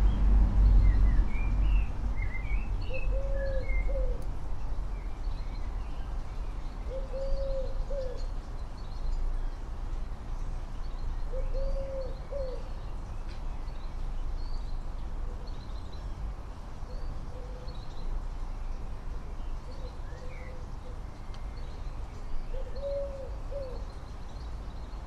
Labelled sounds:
Eurasian Collared Dove (Streptopelia decaocto)
- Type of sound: song